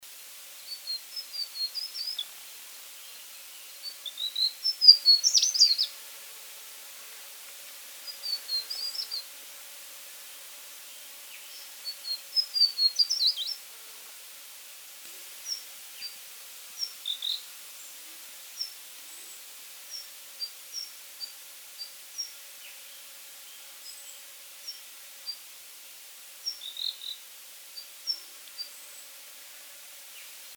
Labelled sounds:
Little Pied Flycatcher (Ficedula westermanni)
- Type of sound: song
- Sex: male, uncertain
- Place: Wolo, Kolaka Regency, South East Sulawesi, Indonesia
- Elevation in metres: 2270
- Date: 2018-09-20 14:45